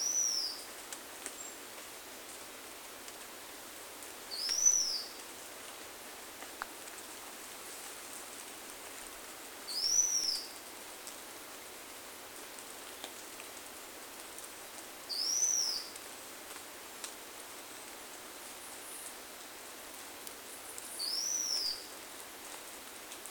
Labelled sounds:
Slaty-backed Chat-Tyrant (Ochthoeca cinnamomeiventris)